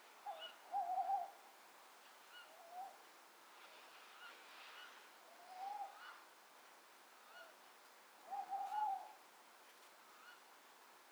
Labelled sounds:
Tawny Owl (Strix aluco)